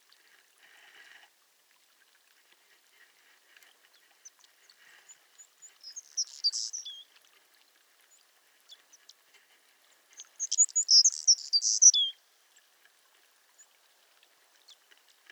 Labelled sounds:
Savannah Sparrow (Passerculus sandwichensis)
- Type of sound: song